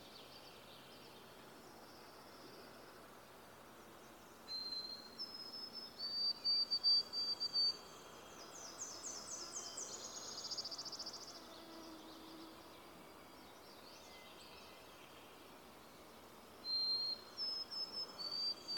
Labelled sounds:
White-throated Sparrow (Zonotrichia albicollis)